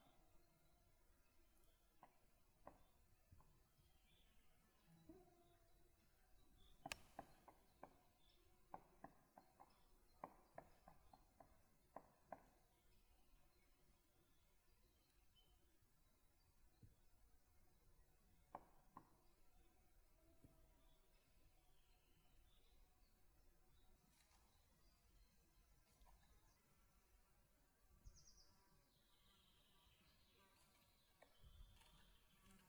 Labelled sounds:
Black Woodpecker (Dryocopus martius)
- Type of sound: flight call